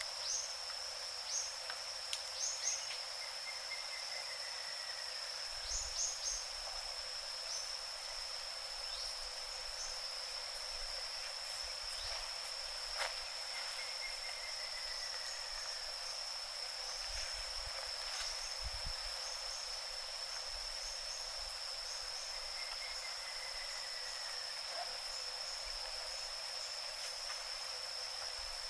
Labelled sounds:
Plain Xenops (Xenops minutus)
- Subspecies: alagoanus
- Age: adult
- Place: Baía Formosa, State of Rio Grande do Norte, Brazil
- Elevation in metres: 40
- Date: 2022-08-06 06:00